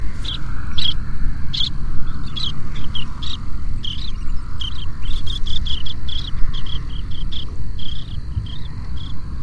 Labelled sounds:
Baird's Sandpiper (Calidris bairdii)
- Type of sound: alarm call, flight call
- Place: Tlachaloya, State of Mexico, Mexico
- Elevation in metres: 2600
- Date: 2013-09-21 08:30